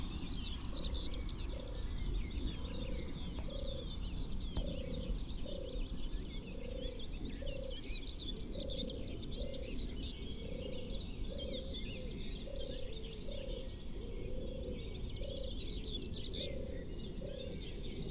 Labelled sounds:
European Turtle Dove (Streptopelia turtur)
- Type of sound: song
- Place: VIELSALM Route de Saint-Vith (near Vielsalm), Luxembourg, Région Wallonne, Belgium
- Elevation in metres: 360
- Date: 2023-05-09 08:30